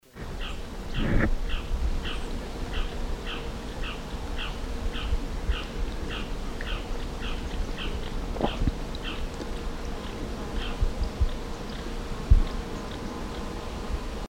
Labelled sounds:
Ampay Tapaculo (Scytalopus whitneyi)
- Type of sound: song, alternate song
- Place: Apurímac: Bosque Ampay 3300 m, Peru
- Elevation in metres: 3300
- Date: 2000-06-13 17:00
- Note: The alternate song was heard 3-4 times during the afternoon, while the song was heard around 20 times during the same afternoon and in the same area